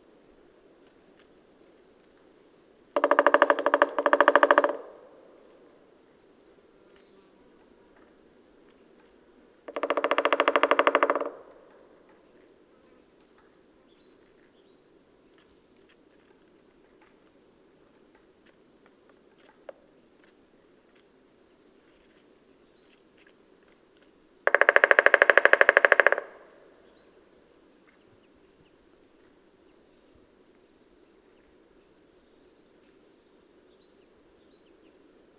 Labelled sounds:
Eurasian Three-toed Woodpecker (Picoides tridactylus)
- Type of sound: drumming